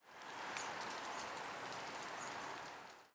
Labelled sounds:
Goldcrest (Regulus regulus)
- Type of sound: call
- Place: Bludesch, Bludenz, Vorarlberg, Austria
- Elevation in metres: 600
- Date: 2021-12-03 10:15